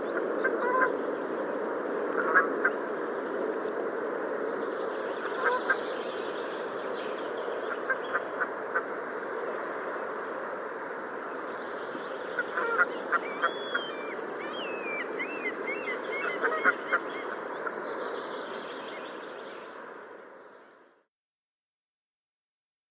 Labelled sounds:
Canada Goose (Branta canadensis)
- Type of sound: call